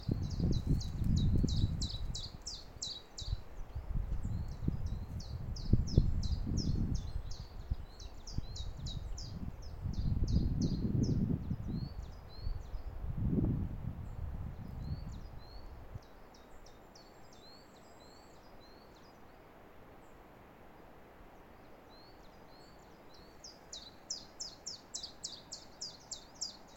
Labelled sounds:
Common Chiffchaff (Phylloscopus collybita)
- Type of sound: song
- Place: Macchiagodena, Province of Isernia, Molise, Italy
- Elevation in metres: 950
- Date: 2023-03-30 11:00